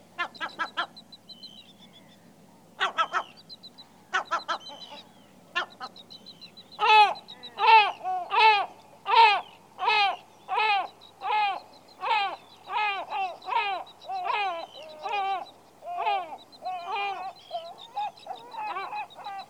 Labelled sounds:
Great Black-backed Gull (Larus marinus)
- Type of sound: alarm call, call
- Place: Blågrundsudden, Umeå, Västerbottens län, Sweden
- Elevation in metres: 0
- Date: 2017-07-27 06:30